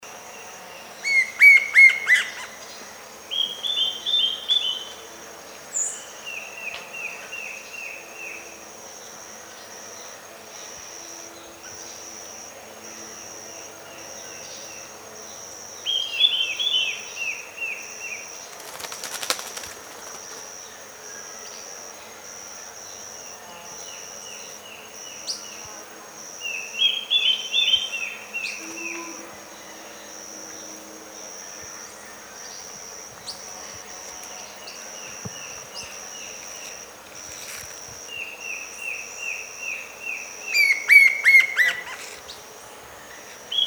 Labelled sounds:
Cream-colored Woodpecker (Celeus flavus)
- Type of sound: song
- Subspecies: flavus
- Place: Sede, Parque Nacional do Viruá, Caracaraí, Roraima, Brazil
- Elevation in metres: 80
- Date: 2013-01-07 06:30